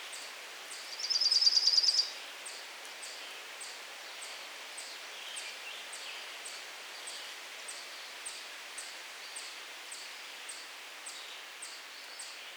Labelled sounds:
Dark-eyed Junco (Junco hyemalis)
- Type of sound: song